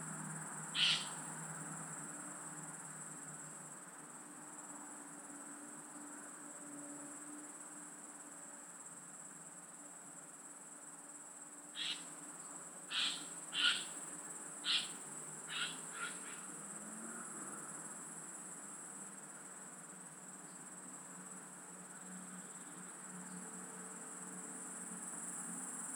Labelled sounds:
Eurasian Jay (Garrulus glandarius)
- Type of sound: call